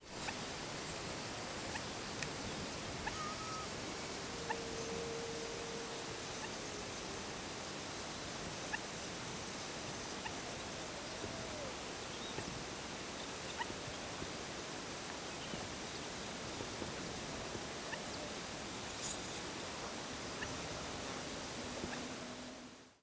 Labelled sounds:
Cream-colored Courser (Cursorius cursor)
- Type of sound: flight call
- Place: Douz, Kebili, Tunisia
- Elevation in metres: 50
- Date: 2016-02-14 08:00